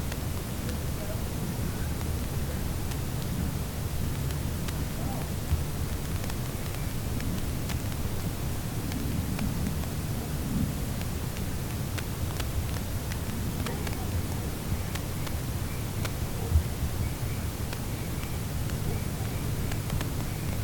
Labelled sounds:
Great Horned Owl (Bubo virginianus)
- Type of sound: call